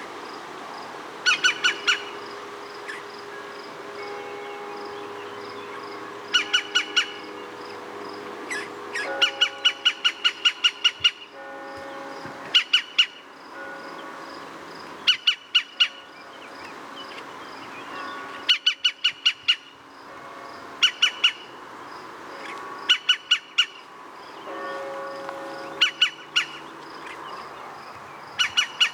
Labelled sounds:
European Green Woodpecker (Picus viridis)
- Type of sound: call